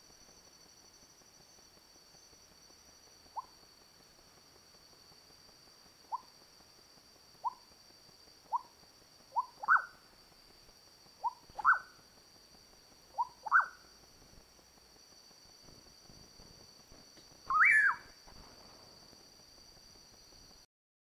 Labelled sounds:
Pauraque (Nyctidromus albicollis)
- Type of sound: call